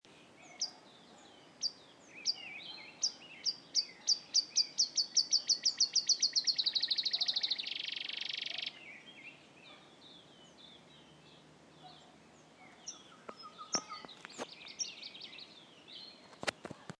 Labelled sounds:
Knysna Warbler (Bradypterus sylvaticus)
- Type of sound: song
- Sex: male
- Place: Howick (near Hilton), Indlovu DC, KwaZulu-Natal, South Africa
- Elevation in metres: 1100
- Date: 2015-10-18 07:23
- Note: No filtering of recording. This individual is significantly outside of it's known range, having been recorded first in 2014